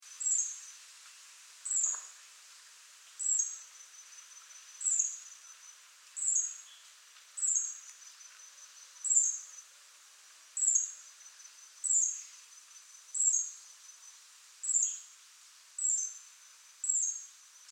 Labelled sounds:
Pale-billed Flowerpecker (Dicaeum erythrorhynchos)
- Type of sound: song
- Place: Bommayapalayam, Villupuram, Tamil Nadu, India
- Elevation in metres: 50
- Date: 2016-12-24 07:30
- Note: at the top of a hight tree